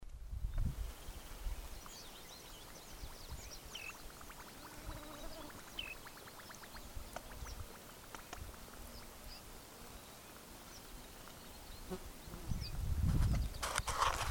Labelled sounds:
Long-toed Stint (Calidris subminuta)
- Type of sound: alarm call
- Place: Bystrinsky District, Kamchatka Krai, Russian Federation
- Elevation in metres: 800
- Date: 2012-07-09 14:00
- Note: I guess it was breeding in that small flat meadow of short grass and small pools